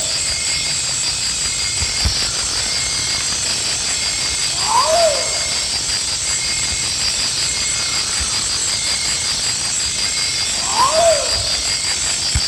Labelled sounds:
Long-tailed Potoo (Nyctibius aethereus)
- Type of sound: song